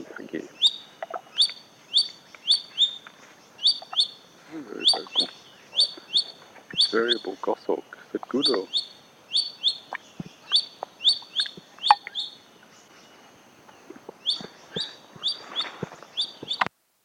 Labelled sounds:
Variable Goshawk (Accipiter hiogaster)
- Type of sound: call
- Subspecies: sylvestris
- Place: Mausambi - near Maurole, Kabupaten Ende, Nusa Tenggara Timur, Indonesia
- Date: 1998-09-03
- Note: Some treatments maintain "Tenggara Goshawk" as monotypic species based on size. (more genetic, vocal and morphological research required). [p.174, Birds of the Indonesian archipelago]